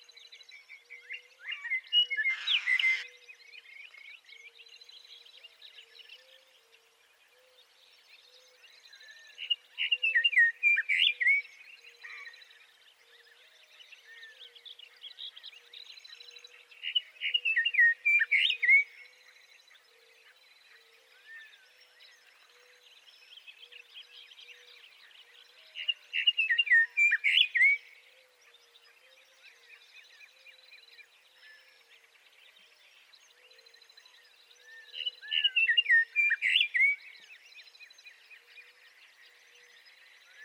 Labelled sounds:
Scott's Oriole (Icterus parisorum)
- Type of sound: dawn song